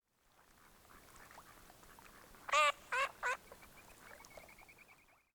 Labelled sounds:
Eurasian Teal (Anas crecca)
- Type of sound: call
- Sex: female
- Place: Gmina Krzywiń (near Krzywiń), Powiat kościański, Wielkopolskie, Poland
- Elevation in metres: 70
- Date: 2021-08-11 23:34